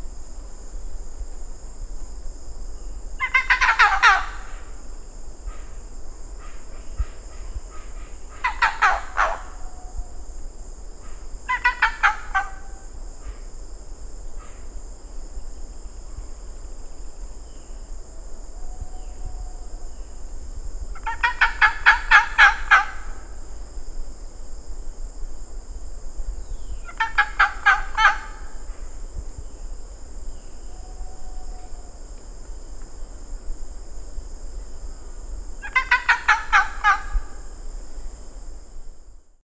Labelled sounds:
Red-throated Caracara (Ibycter americanus)
- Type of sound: song